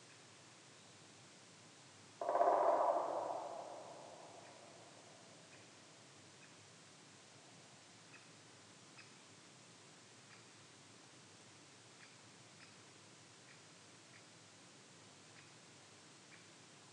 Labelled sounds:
Great Spotted Woodpecker (Dendrocopos major)
- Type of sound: drumming